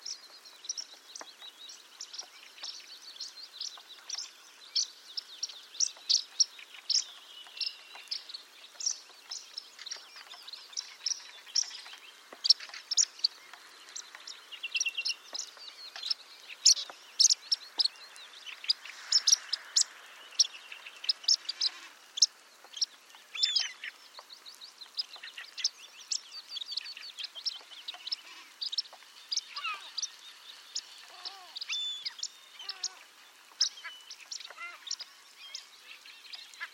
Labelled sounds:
Eurasian Woodcock (Scolopax rusticola)
- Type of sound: call, flight call
- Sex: male
- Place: Brensholmen, Tromsø, Troms, Norway
- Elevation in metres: 15
- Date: 2015-05-31 23:00
- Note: 3 birds flying together. Zoom H6 & Telinga stereo parabola